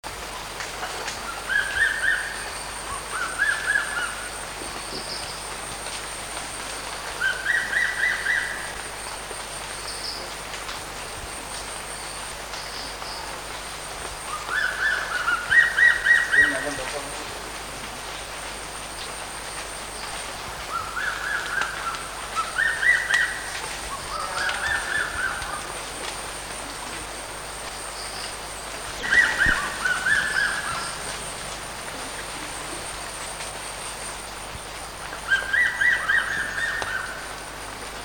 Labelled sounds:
Bushy-crested Hornbill (Anorrhinus galeritus)
- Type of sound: call
- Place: Rainforest Discovery Center, Forest Trail, Sepilok, Sandakan, Sabah, Malaysia
- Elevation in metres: 45
- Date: 1982-12-17 08:45
- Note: Flock in forest canopy at least 40m above ground